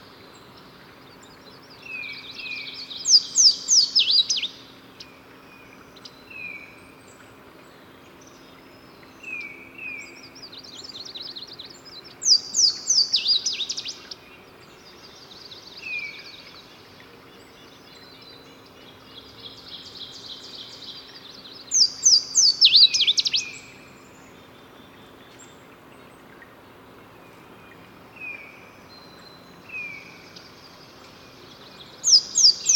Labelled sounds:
Louisiana Waterthrush (Parkesia motacilla)
- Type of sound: song